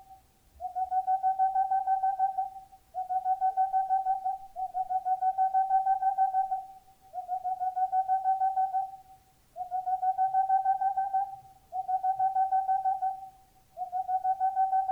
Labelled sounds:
Boreal Owl (Aegolius funereus)
- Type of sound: song